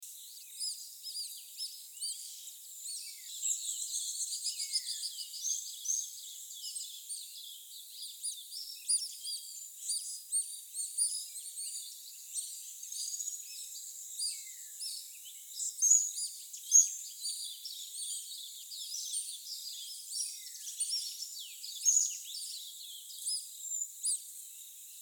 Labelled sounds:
Alpine Swift (Tachymarptis melba)
- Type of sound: flight call
- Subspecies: africanus
- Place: Ebb & Flo area, Wilderness National Park, South Cape DC, Western Cape, South Africa
- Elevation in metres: 20
- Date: 2019-11-15 17:29
- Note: Calling near where presumably nesting, in large recess in cliff face